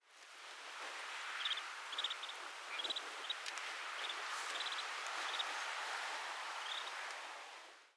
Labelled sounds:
Snow Bunting (Plectrophenax nivalis)
- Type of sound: flight call
- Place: Seltjarnarnes, Capital Region, Iceland
- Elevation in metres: 0
- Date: 2020-01-15 11:45